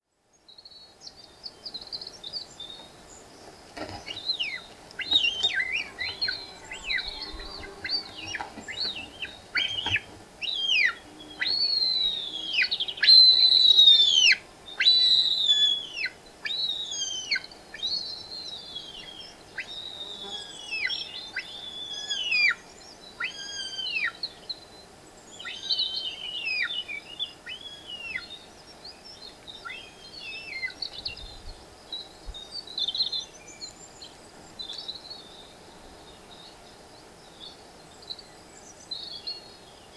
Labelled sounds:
Bearded Vulture (Gypaetus barbatus)
- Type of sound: call, flight call
- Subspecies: barbatus
- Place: Valle de Escuain, Huesca, Aragón, Spain
- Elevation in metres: 1400
- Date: 2021-05-26 11:30